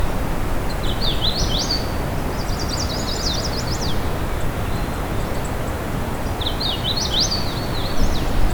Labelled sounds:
Hooded Warbler (Setophaga citrina)
- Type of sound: song
- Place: Caryville, Campbell County, Tennessee, United States
- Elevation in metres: 950
- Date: 2019-04-24 08:30
- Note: Need ID help with song at 0:0.8 and 0:6.3. Thanks